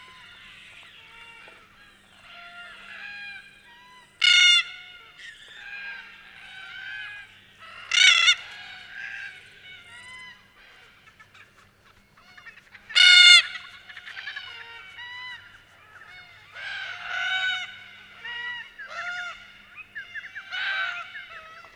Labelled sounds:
Red-tailed Black Cockatoo (Calyptorhynchus banksii)
- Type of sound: call